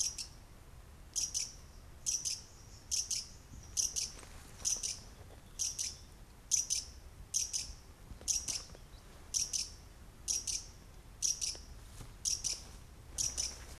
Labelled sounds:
Lesser Violetear (Colibri cyanotus)
- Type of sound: song